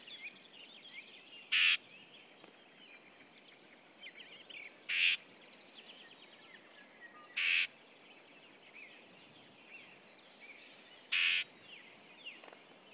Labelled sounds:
Common Whitethroat (Curruca communis)
- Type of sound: alarm call
- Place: Primorsko North, Bulgaria
- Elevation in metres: 80
- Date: 2022-05-09 07:17